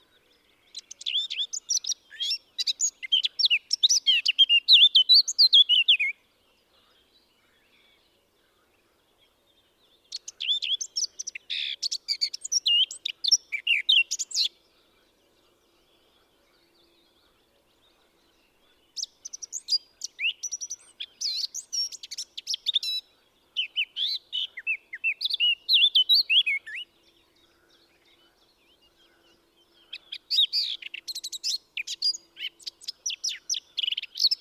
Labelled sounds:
Eurasian Blackcap (Sylvia atricapilla)
- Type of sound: song